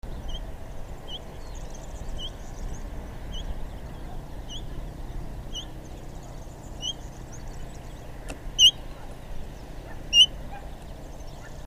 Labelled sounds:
Black-winged Kite (Elanus caeruleus)
- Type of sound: call, flight call
- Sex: female, male
- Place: espartinas, sevilla, andalucía, Spain
- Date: 2017-01-13